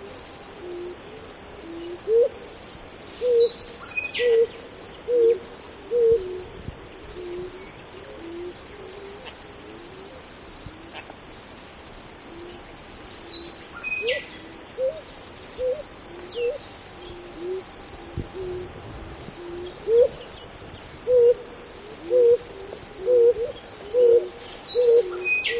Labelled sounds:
Black-billed Coucal (Centropus bernsteini)
- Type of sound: song